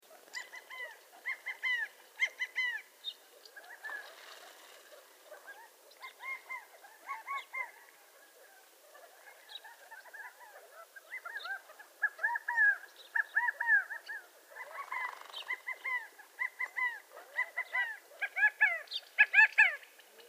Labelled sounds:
California Quail (Callipepla californica)
- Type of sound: call, song
- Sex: female, male, uncertain
- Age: adult
- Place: Jaraguay, Ensenada, Baja California, Mexico
- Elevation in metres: 700
- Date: 2021-04-19 08:31
- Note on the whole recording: dozens out of a couple hundred coming to water in large covies; interval shortened at 2:36; plumbea/decolorata subspecies contact region of some authors, californica/achrustera of others, including IOC